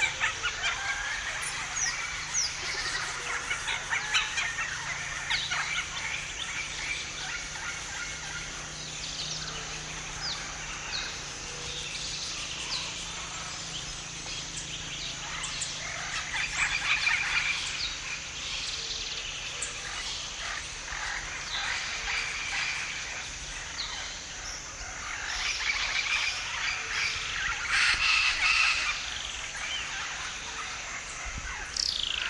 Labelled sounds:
Chestnut-fronted Macaw (Ara severus)
- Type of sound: call